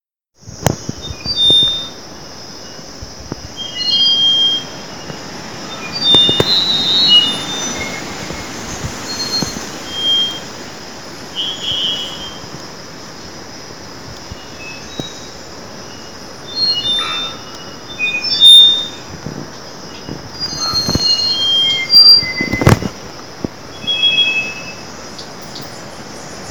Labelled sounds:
Black-faced Solitaire (Myadestes melanops)
- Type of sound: song
- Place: San Ramón, Provincia de Alajuela, Costa Rica
- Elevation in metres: 1000
- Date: 2017-04-08 09:00